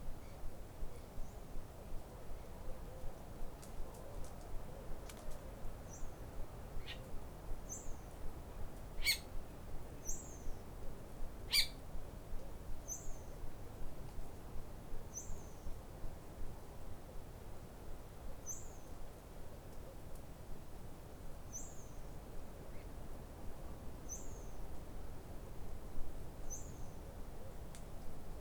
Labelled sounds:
Chatham Snipe (Coenocorypha pusilla)